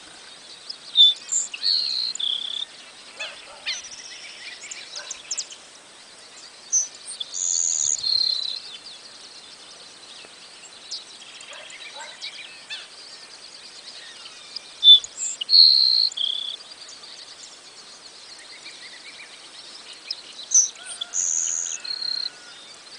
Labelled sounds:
Grassland Sparrow (Ammodramus humeralis)
- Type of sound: song
- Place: Petrolândia, Santa Catarina, Brazil
- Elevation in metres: 460
- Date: 2011-10-09 13:05